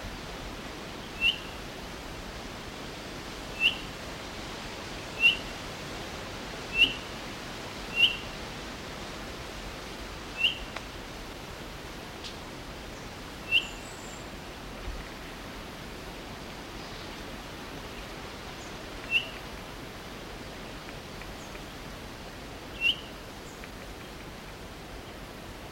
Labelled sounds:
Yellow-throated Whistler (Pachycephala macrorhyncha)
- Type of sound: call